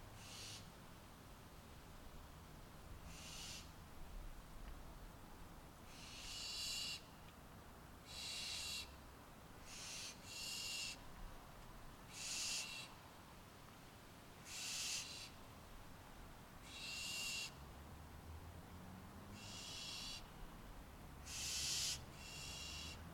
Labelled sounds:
Western Barn Owl (Tyto alba)